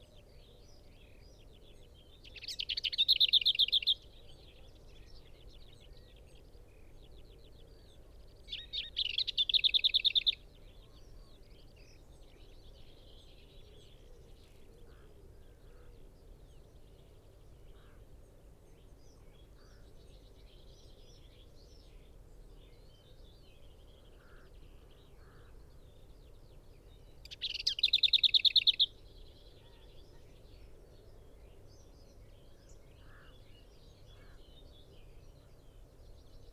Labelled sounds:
Lesser Whitethroat (Curruca curruca)
- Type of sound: song